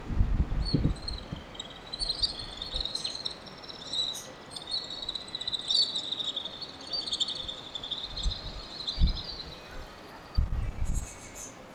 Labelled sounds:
Alpine Swift (Tachymarptis melba)
- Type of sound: flight call
- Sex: female, male, uncertain
- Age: adult, uncertain
- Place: Mornas, Vaucluse, Provence-Alpes-Côte d'Azur, France
- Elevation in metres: 40
- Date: 2020-07-11 20:14
- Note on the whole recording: Application de filtre passe-haut + suppression de bruit + amplification Oiseaux en vol proche d'une falaise et en bande en vol en fin de journée